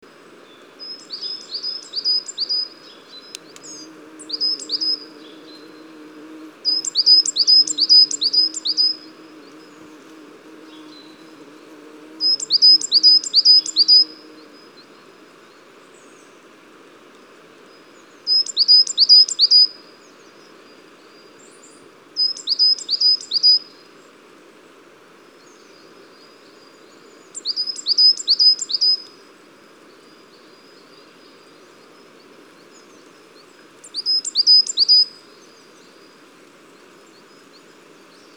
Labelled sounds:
Coal Tit (Periparus ater)
- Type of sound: song
- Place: Évisa, Corse-du-Sud, Corsica, France
- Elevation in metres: 1400
- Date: 2001-03-25 10:30